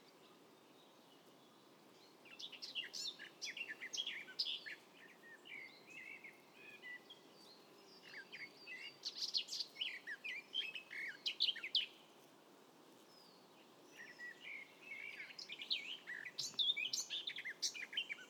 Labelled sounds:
Garden Warbler (Sylvia borin)